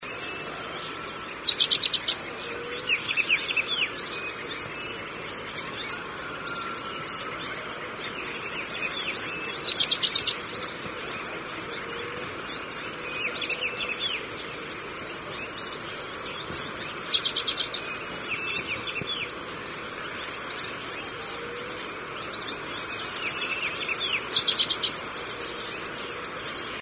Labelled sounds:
Pale-headed Brushfinch (Atlapetes pallidiceps)
- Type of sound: song
- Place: Azuay: upper Yunguilla Valley, Ecuador
- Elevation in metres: 1650
- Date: 2002-03-02 06:21